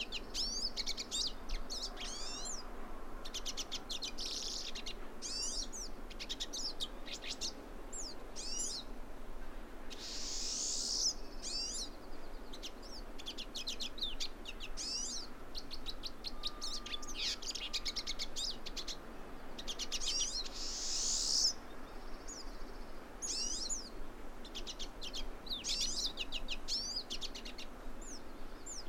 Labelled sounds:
Pine Siskin (Spinus pinus)